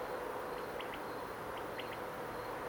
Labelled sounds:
Common Quail (Coturnix coturnix)
- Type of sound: song
- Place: Saint-Rambert-d'Albon, Drôme, Auvergne-Rhône-Alpes, France
- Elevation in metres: 160
- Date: 2019-06-14 08:00